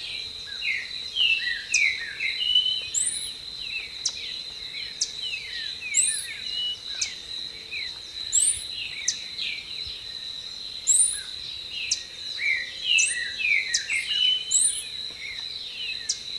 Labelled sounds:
Paradise Tanager (Tangara chilensis)
- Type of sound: song